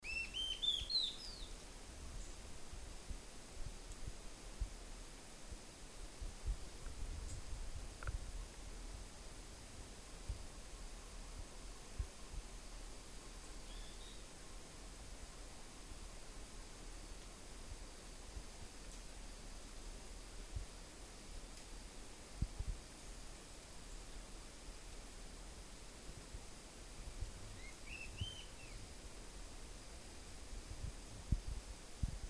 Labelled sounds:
Olivaceous Woodcreeper (Sittasomus griseicapillus)
- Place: Mitu. Vaupes, Colombia
- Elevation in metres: 300
- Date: 2010-12-19 7:15